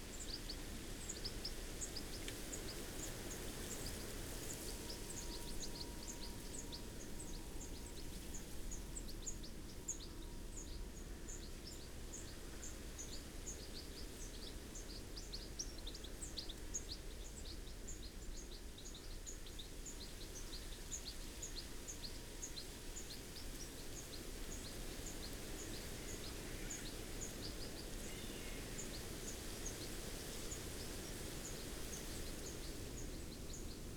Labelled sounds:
European Goldfinch (Carduelis carduelis)